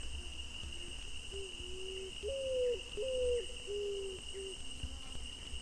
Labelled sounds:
Western Bronze-naped Pigeon (Columba iriditorques)
- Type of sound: song
- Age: adult
- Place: New Debiso, Bia, Western Region, Ghana
- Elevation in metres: 200
- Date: 2001-01-20 12:00
- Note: No modification. On a trail within walking distance from the New Debiso entrance of the Bia NP, but no exact coordinates. A pair of birds, one of them was calling. Same specimen as on XC744280